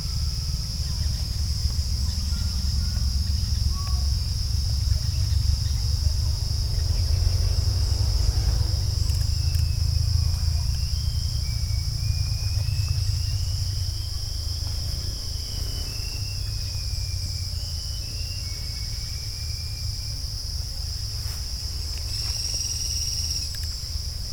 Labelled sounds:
Philippine Pygmy Woodpecker (Yungipicus maculatus)
- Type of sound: call